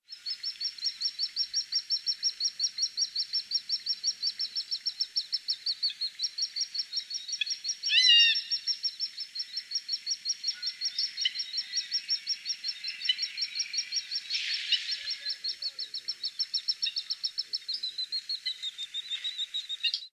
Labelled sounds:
Least Grebe (Tachybaptus dominicus)
- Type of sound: call
- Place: Villa Rica Coffee plantations, Pasco, Peru
- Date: 2008-08-02 12:30
- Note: ID certainty 100%. (Archiv. tape 536 side A track 22 seq. B)